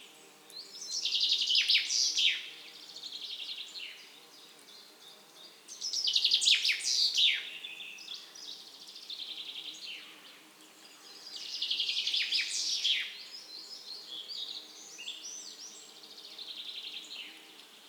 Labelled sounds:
Common Chaffinch (Fringilla coelebs)
- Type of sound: song